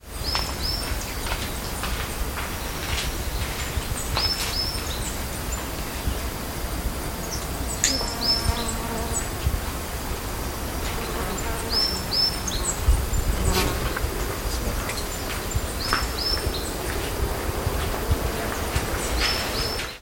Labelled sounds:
Bananaquit (Coereba flaveola)
- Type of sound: song
- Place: La Escalera, Bolívar, Venezuela
- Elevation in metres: 1400
- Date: 2015-02-08 11:00
- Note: Song of the tepuis